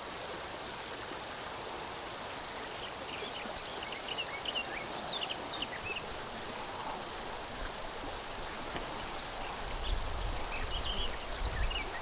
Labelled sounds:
Common Grasshopper Warbler (Locustella naevia)
- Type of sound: song